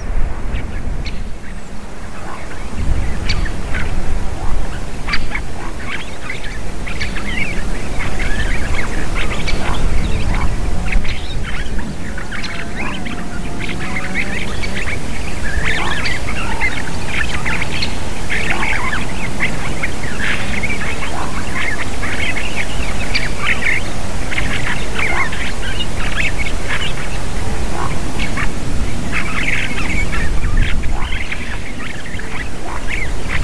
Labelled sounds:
Fieldfare (Turdus pilaris)
- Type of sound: song